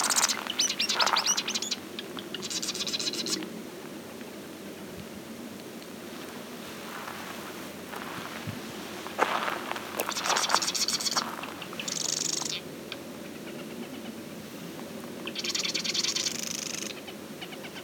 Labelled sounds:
Marsh Wren (Cistothorus palustris)
- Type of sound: song
- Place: Lower Latham, Weld County, Colorado, United States
- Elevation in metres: 1400
- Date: 2020-04-22 14:44